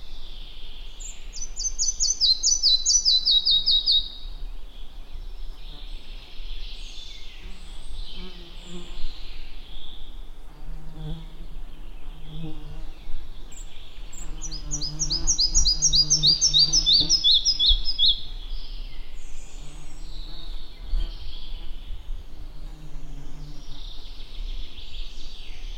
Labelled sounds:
Red-breasted Flycatcher (Ficedula parva)
- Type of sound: song